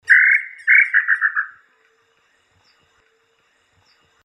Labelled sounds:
Tataupa Tinamou (Crypturellus tataupa)
- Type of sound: song
- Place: Quebrada Upaquihua, Peru
- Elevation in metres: 300
- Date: 2010-12-28